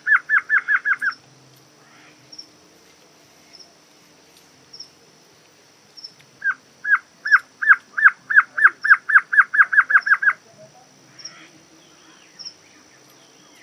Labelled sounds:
Glossy Antshrike (Sakesphorus luctuosus)
- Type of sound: song